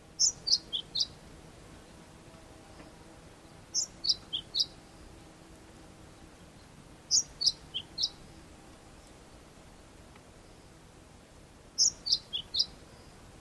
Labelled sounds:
Short-winged Cisticola (Cisticola brachypterus)
- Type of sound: song